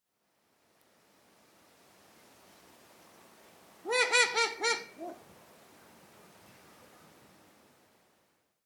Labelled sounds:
Eurasian Eagle-Owl (Bubo bubo)
- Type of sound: alarm call, call, devil's cackles, excitement call
- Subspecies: bubo
- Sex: male
- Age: adult
- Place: Genova, Italy
- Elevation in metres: 0
- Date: 2020-12-09 18:15
- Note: A short excerpt of a more than two minutes series of devil's cackles from an adult male, before starting a duet with a female. You can hear the complete(and longer) series of cackles here and the duet here